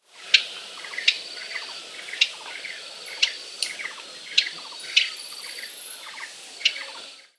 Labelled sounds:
Radde's Warbler (Phylloscopus schwarzi)
- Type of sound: call
- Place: Kaeng Krachan National Park, Panoenthung Campsite, Km 30-32, Phetchaburi, Thailand
- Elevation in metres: 950
- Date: 2016-04-22 07:30